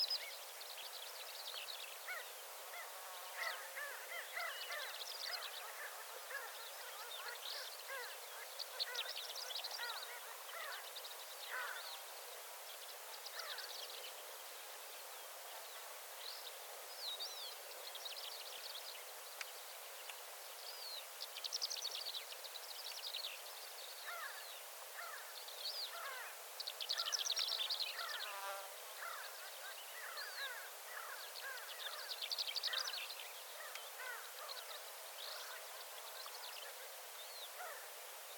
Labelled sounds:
Pin-tailed Sandgrouse (Pterocles alchata)
- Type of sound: flight call